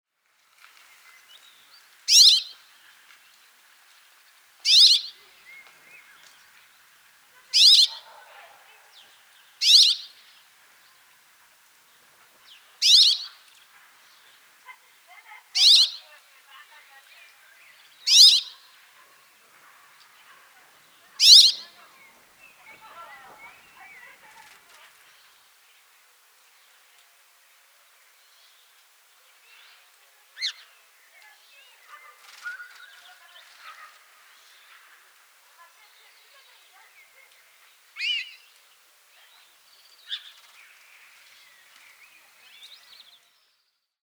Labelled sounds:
Rock Sparrow (Petronia petronia)
- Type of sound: call
- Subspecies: barbara
- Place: Oukaimeden, Morocco
- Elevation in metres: 2600
- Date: 2014-03-14 7:00